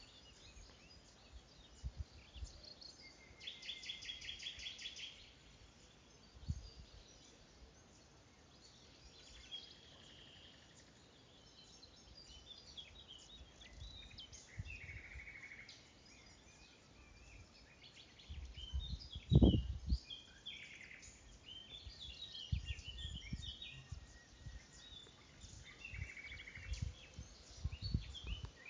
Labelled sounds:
Common Nightingale (Luscinia megarhynchos)